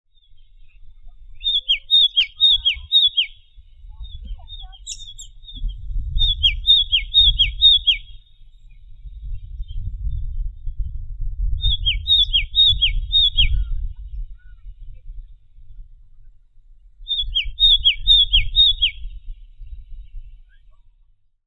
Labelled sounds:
Leaden Flycatcher (Myiagra rubecula)
- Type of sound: call, song
- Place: Bribie island, Australia
- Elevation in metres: 20
- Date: 2013-01-01 08:00
- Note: Pacific Harbour Golf Course